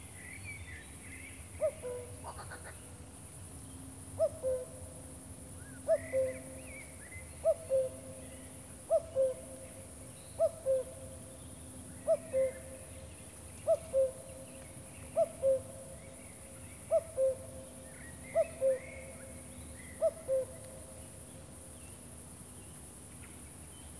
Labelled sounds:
Common Cuckoo (Cuculus canorus)